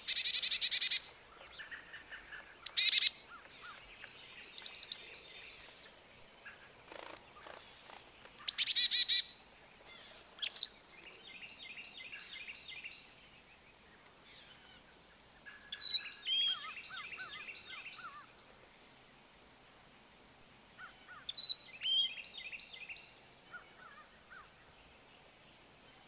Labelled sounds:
Carolina Chickadee (Poecile carolinensis)